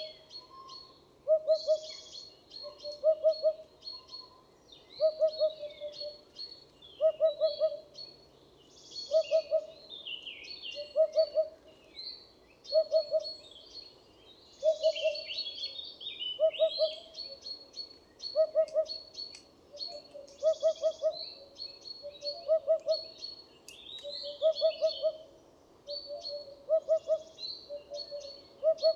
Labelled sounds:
Eurasian Hoopoe (Upupa epops)